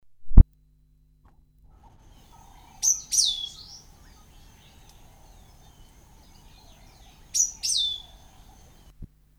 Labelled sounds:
Kurrichane Thrush (Turdus libonyana)
- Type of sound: alarm call
- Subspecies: libonyana
- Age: adult
- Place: JB Marks Local Municipality (near Potchefstroom), Southern DC, North West, South Africa
- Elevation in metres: 1300
- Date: 1968-03-12 08:30